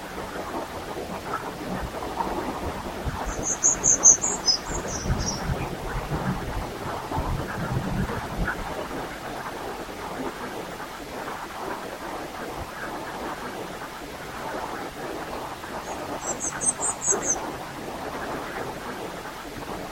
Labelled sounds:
Semicollared Flycatcher (Ficedula semitorquata)